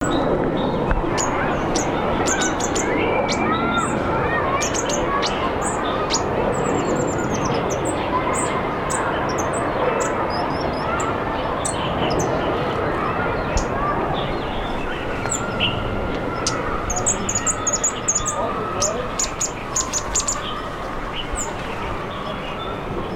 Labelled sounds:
Fire-breasted Flowerpecker (Dicaeum ignipectus)
- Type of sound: song
- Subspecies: ignipectus
- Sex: male
- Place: Tai Tam Country Park, Hong Kong, China
- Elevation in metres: 140
- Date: 2017-01-25 10:30
- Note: Same individual as XC355980